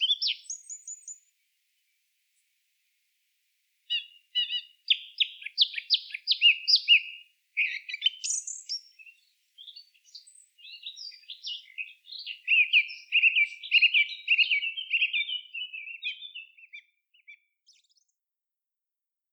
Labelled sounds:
Song Thrush (Turdus philomelos)
- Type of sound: song